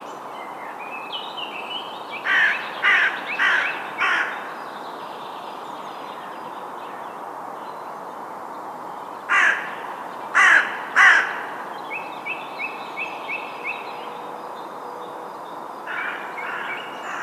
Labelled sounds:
Carrion Crow (Corvus corone)
- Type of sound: call
- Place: Siebentischwald, Augsburg, Bavarian Swabia, Bavaria, Germany
- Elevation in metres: 500
- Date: 2014-06-02 07:00